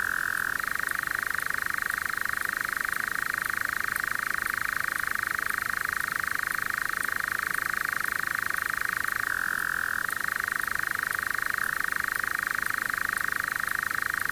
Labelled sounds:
European Nightjar (Caprimulgus europaeus)
- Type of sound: song